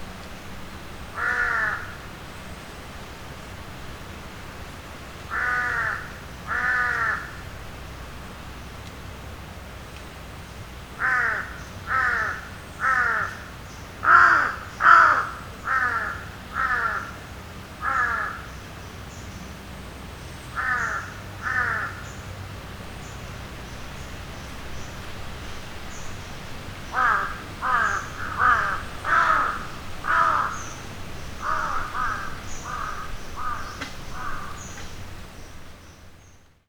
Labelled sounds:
Large-billed Crow (Corvus macrorhynchos)
- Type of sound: song